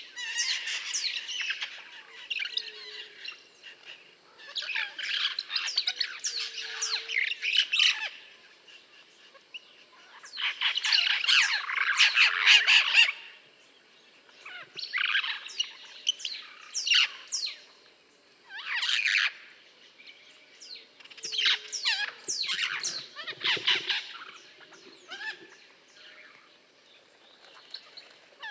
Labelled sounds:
White-fronted Amazon (Amazona albifrons)
- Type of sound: call